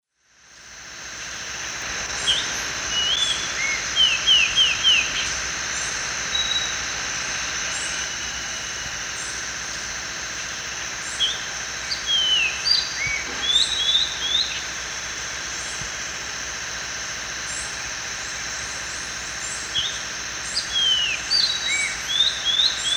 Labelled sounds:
Epaulet Oriole (Icterus cayanensis)
- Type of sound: dawn song
- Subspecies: chrysocephalus
- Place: Orellana: 'Maxus' road km 37 (27 km SSE Pompeya), Ecuador
- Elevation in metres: 275